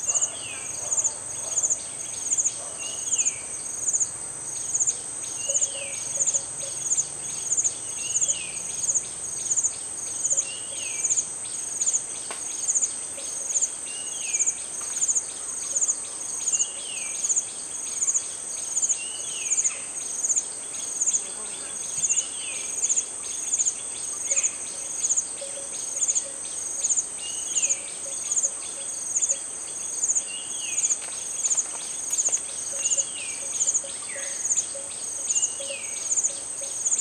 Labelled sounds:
Puff-throated Babbler (Pellorneum ruficeps)
- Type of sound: call